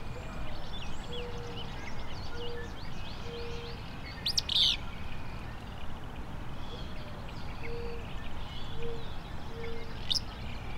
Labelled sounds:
Willow Flycatcher (Empidonax traillii)
- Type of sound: song